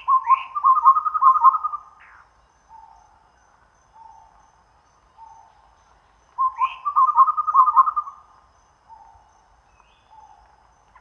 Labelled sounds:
Chestnut-rumped Babbler (Stachyris maculata)
- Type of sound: song